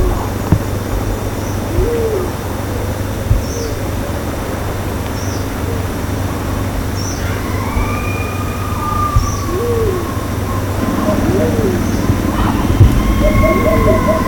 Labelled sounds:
Philippine Megapode (Megapodius cumingii)
- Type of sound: song